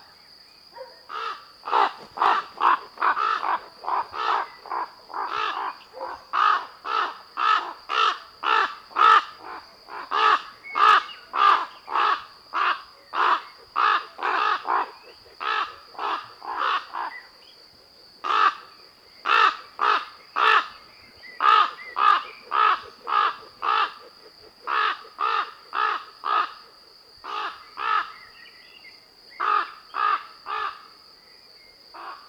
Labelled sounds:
Northern Raven (Corvus corax)
- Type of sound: call